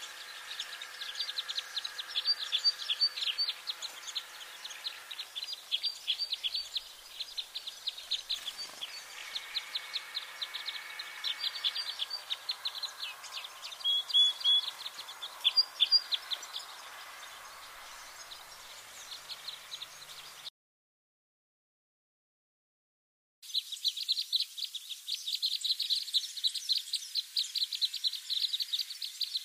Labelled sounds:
Red Crossbill (Loxia curvirostra)